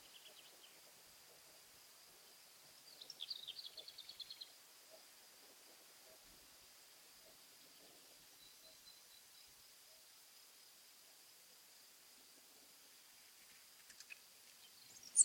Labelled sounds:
Semicollared Flycatcher (Ficedula semitorquata)
- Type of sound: song